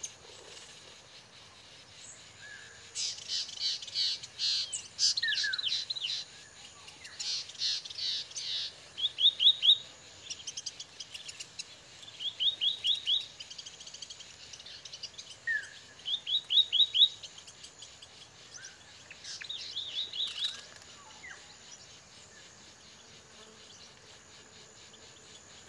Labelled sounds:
Scrub Greenlet (Hylophilus flavipes)